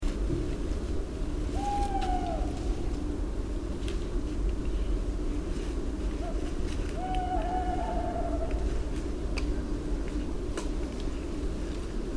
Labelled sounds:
Tawny Owl (Strix aluco)
- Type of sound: song
- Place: Warszawa, Wisła przy ul. Odkryta, Poland
- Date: 2012-01-24 22:50
- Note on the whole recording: Wildbooar